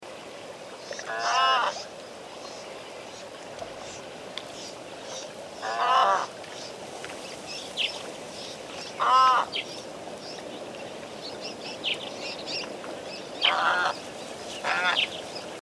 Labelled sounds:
African Spoonbill (Platalea alba)
- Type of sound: call
- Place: Kruger Park (near Kruger National Park), Mopani, Limpopo, South Africa
- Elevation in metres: 380
- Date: 2020-02-23 09:00